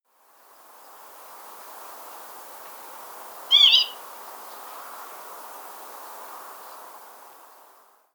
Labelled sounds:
Northern Lapwing (Vanellus vanellus)
- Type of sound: flight call, nocturnal flight call
- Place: Arnhem, Arnhem, Gelderland, Netherlands
- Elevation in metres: 10
- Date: 2018-09-29 01:04